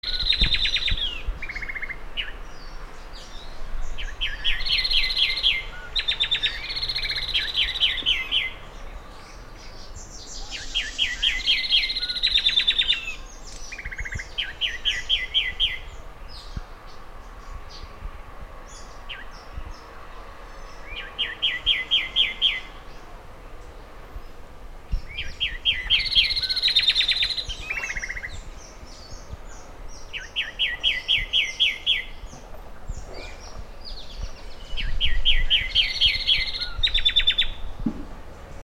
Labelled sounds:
Grey-capped Warbler (Eminia lepida)
- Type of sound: call
- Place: Gibb's Farm, Karatu, Manyara, Tanzania
- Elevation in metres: 1600
- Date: 2010-07-29 12:30